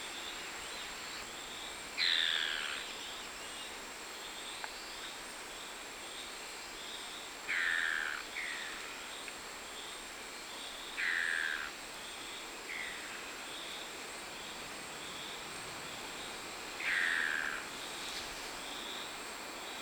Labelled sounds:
Hairy-crested Antbird (Rhegmatorhina melanosticta)
- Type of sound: call
- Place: East of El Tigre, Federico Roman, Pando Department, Bolivia
- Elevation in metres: 170
- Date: 2022-10-11 15:59